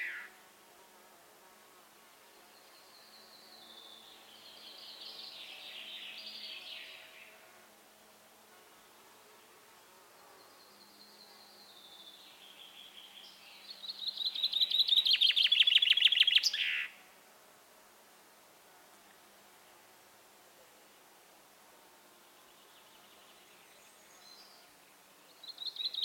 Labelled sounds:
Common Chaffinch (Fringilla coelebs)
- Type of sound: song